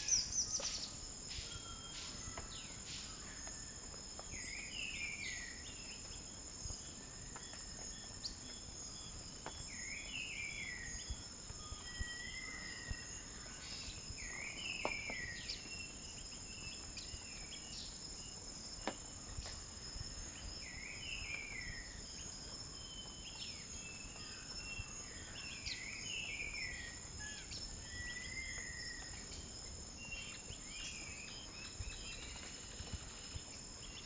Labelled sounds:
Dot-winged Antwren (Microrhopias quixensis)